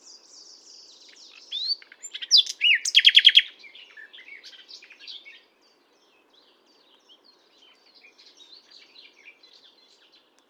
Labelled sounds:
Common Nightingale (Luscinia megarhynchos)
- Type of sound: song